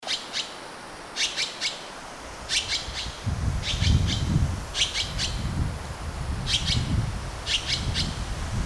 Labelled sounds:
Taiwan Blue Magpie (Urocissa caerulea)
- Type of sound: call
- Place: Huisan Forest Reserve, Taiwan
- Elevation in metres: 1200
- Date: 2009-04-22 11:00